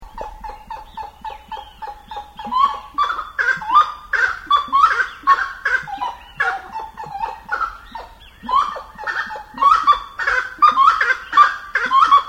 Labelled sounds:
Grey-cowled Wood Rail (Aramides cajaneus)
- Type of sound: duet, song
- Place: Santa Rosa; at km 5 along road to Riberalta, Beni, Bolivia
- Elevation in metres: 200
- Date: 1998-02-23 10:02